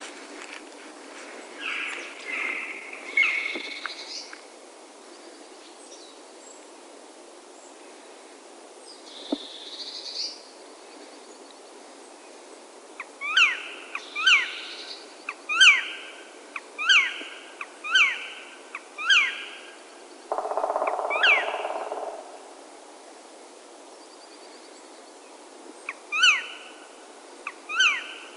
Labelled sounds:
Black Woodpecker (Dryocopus martius)
- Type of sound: call
- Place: Augsburg, Siebentischwald, (NoBa), Germany
- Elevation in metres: 500
- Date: 2014-01-22 10:30
- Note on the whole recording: in mixed forest -- This Black Woodpecker is near a (drumming) second Dryocopus martius and give this call...after call for sexual recognition >> XC165240 (same bird XC165241)